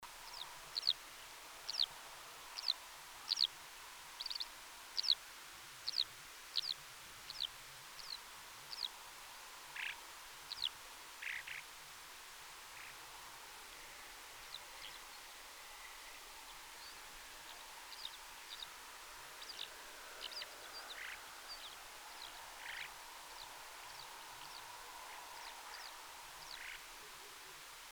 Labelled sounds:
Eurasian Skylark (Alauda arvensis)
- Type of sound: flight call
- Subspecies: arvensis
- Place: Konstancin-Jeziorna (near Obory), Piaseczno County, Masovian Voivodeship, Poland
- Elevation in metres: 80
- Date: 2013-04-05 15:20
- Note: Calls on passage